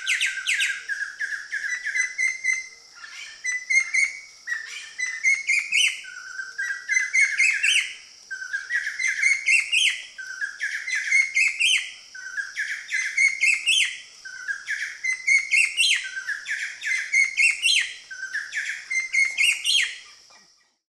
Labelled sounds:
Sri Lanka Spurfowl (Galloperdix bicalcarata)
- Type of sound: call
- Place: Sinharaja NP, Ratnapura, Sri Lanka
- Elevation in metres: 500
- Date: 2015-01-26 07:30